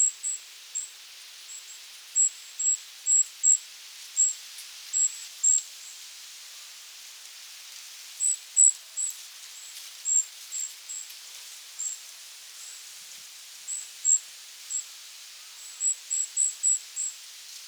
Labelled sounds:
Goldcrest (Regulus regulus)
- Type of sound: call